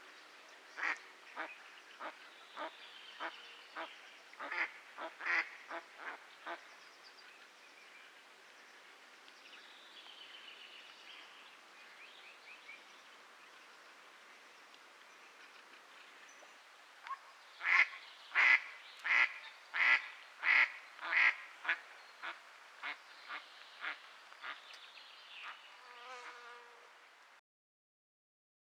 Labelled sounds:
Mallard (Anas platyrhynchos)
- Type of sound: call